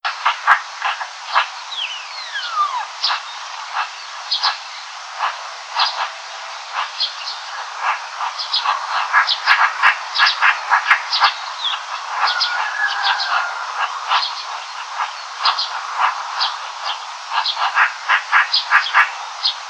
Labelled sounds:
Eurasian Magpie (Pica pica)
- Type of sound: song
- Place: Gedser, Danmarksgade, Denmark
- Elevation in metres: 8
- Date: 2009-02-24 13:00
- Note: Practising? A subdued almost whisper like song